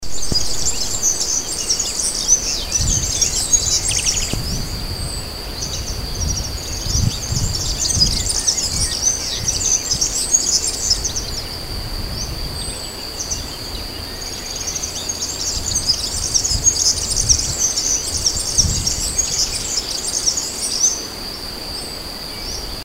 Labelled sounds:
European Serin (Serinus serinus)
- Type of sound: song
- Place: Chateau de Camon, Camon, France
- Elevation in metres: 300
- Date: 2011-05-10
- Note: Singing from a cedar next to the cemetary